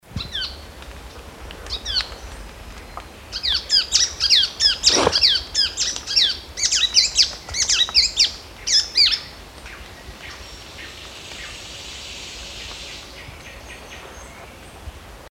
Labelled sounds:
Blue-capped Ifrit (Ifrita kowaldi)
- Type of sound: song
- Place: Baily bridge, below Tari Gap, Southern Highlands, Papua New Guinea
- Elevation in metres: 2460
- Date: 2006-12-27 06:55
- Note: Not seen. Tape ref. A 510-520